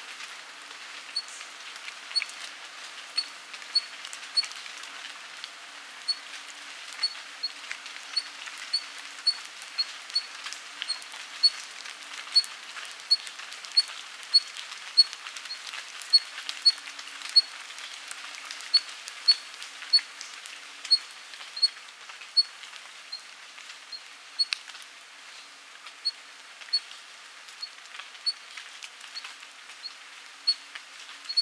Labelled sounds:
Little Pied Flycatcher (Ficedula westermanni)
- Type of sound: call